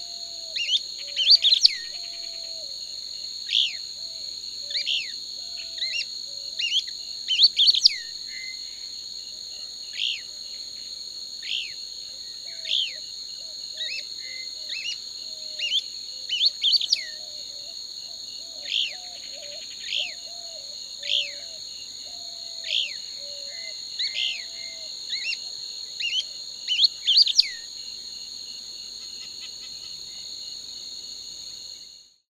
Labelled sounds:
Couch's Kingbird (Tyrannus couchii)
- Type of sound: dawn song